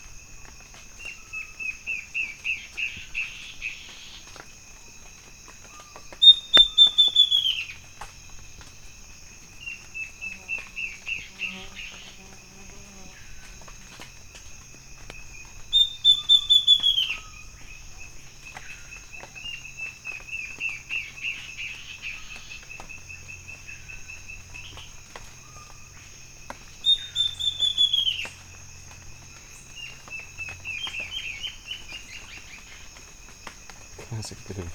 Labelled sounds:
Southern Chestnut-tailed Antbird (Sciaphylax hemimelaena)
- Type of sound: song